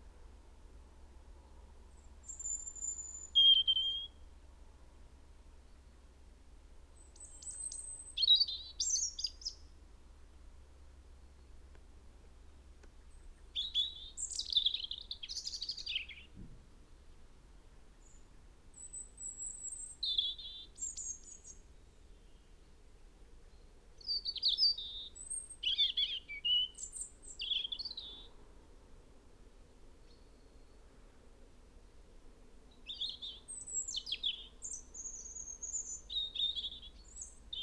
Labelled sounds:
European Robin (Erithacus rubecula)
- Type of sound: song